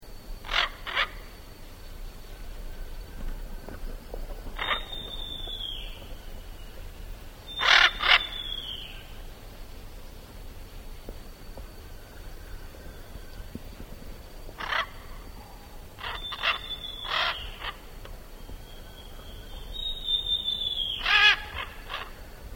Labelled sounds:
Military Macaw (Ara militaris)
- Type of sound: flight call
- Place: Serranía Pilón, Pilón Lajas Biosphere Reserve, Beni, Bolivia
- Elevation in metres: 350
- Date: 1997-06-09 7:56
- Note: Certainty: 95%. At 910 m